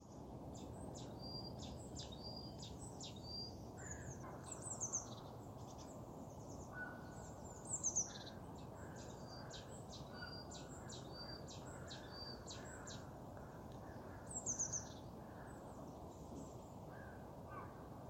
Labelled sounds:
Great Tit (Parus major)
- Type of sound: song
- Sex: male
- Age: adult
- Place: Stockholm, Stockholm Municipality, Stockholm County, Sweden
- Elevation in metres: 0
- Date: 2023-02-28 10:00